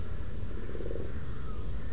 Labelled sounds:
Common Blackbird (Turdus merula)
- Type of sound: flight call, nocturnal flight call
- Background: Rook (Corvus frugilegus)
- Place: Great Britain (near Hunmanby), North Yorkshire, England, United Kingdom
- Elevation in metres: 60
- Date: 2021-03-09 05:15
- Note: Rooks and frogs in the background